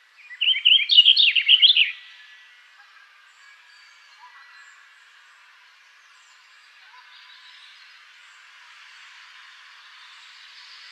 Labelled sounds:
Purple Finch (Haemorhous purpureus)
- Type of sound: song